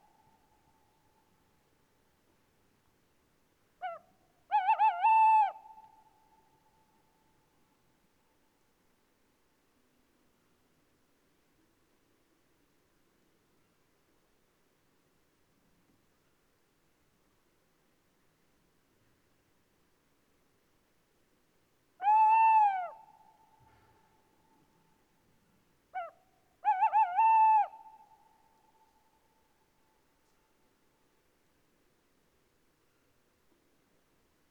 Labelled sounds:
Tawny Owl (Strix aluco)
- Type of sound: song